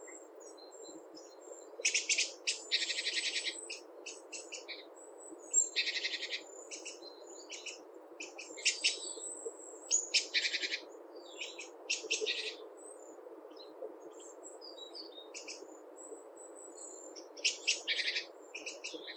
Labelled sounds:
Great Tit (Parus major)